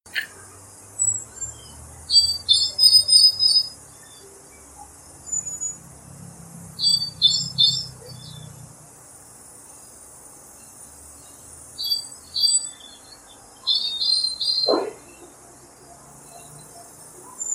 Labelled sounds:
Blacksmith Thrush (Turdus subalaris)
- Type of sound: song
- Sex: male
- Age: adult
- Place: Laurentino, Santa Catarina, Brazil
- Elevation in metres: 340
- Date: 2019-11-15 17:30